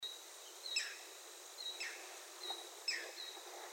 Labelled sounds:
Green Heron (Butorides virescens)
- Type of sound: call
- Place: Stony Creek Metropark, Macomb County, Michigan, United States
- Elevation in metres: 260
- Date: 2015-09-23 11:30